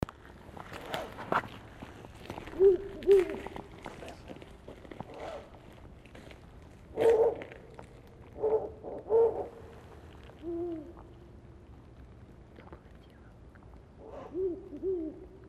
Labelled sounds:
Ural Owl (Strix uralensis)
- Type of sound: song
- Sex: female, male
- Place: Mykolaivs'kyi district, L'vivs'ka oblast, Ukraine
- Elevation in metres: 280
- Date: 2020-02-26 20:30